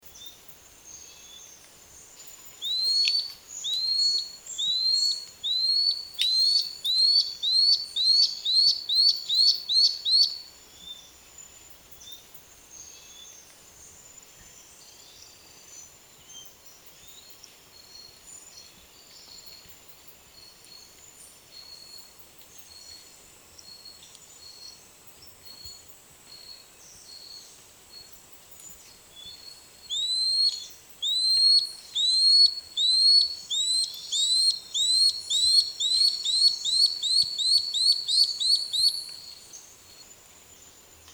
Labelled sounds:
Lanceolated Monklet (Micromonacha lanceolata)
- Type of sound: song
- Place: Rio Silanche, Pedro Vicente Maldonado, Pichincha, Ecuador
- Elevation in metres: 450
- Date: 2010-07-09 07:00